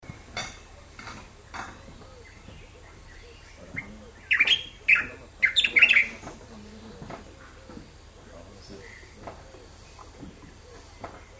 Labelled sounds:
Dark-capped Bulbul (Pycnonotus tricolor)
- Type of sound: song
- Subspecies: tricolor
- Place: Xugana Island, Okavango Delta, Botswana
- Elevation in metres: 1000
- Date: 2011-03-19 06:38
- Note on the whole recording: Sometimes (cf. Roberts Birds of Southern Africa) regarded as a full species: Dark-capped Bulbul Pycnonotus tricolor